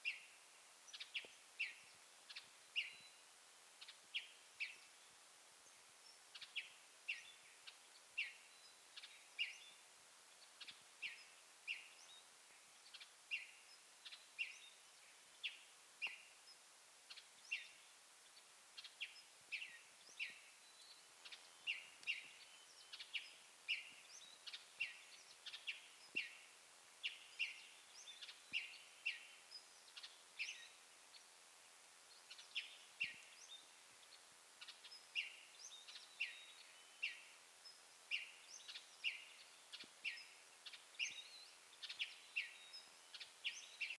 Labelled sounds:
Western Bluebird (Sialia mexicana)